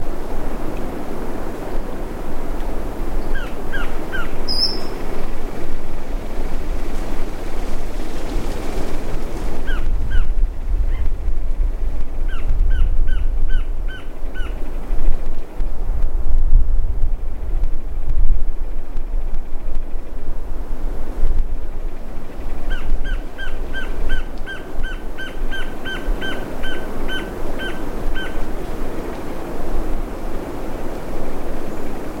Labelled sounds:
Black-crested Antshrike (Sakesphorus canadensis)
- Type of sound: call
- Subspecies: trinitatis
- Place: Abary Creek, 65km SE Georgetown, Guyana
- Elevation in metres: 0
- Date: 2010-03-22 08:50